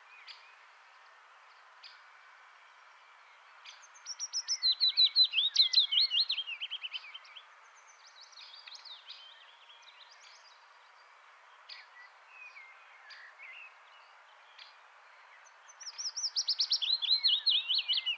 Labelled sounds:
Willow Warbler (Phylloscopus trochilus)
- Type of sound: song